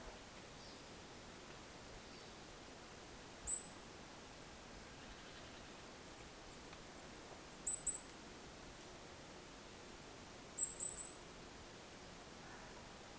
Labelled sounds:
Common Firecrest (Regulus ignicapilla)
- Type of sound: call